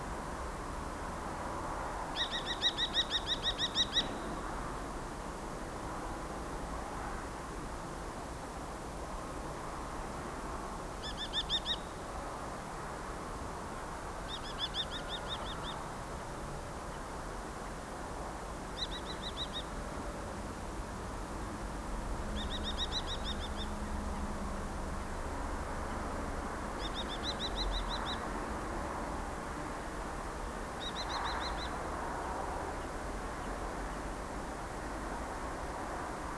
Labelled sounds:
Common Kestrel (Falco tinnunculus)
- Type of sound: call, flight call
- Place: Tübingen-Hirschau, Baden-Württemberg, Germany
- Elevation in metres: 340
- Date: 2012-11-02 06:30